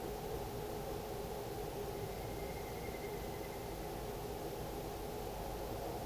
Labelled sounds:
Little Grebe (Tachybaptus ruficollis)
- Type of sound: nocturnal flight call
- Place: Great Britain (near Ashton-in-Makerfield), Greater Manchester, England, United Kingdom
- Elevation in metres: 50
- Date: 2021-04-16 00:34